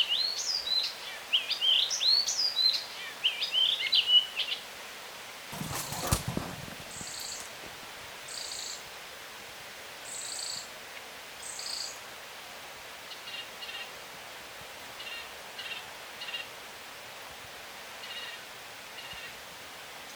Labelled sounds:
Icterine Warbler (Hippolais icterina)
- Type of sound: song